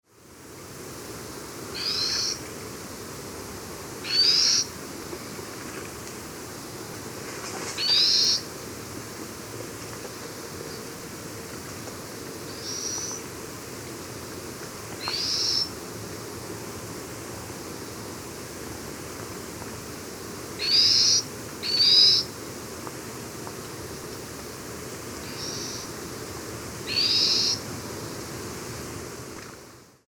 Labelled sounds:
White-banded Tyrannulet (Mecocerculus stictopterus)
- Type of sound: call
- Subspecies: stictopterus
- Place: Pichincha: Pasochoa, Ecuador
- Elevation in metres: 3260
- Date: 1993-02-21 16:55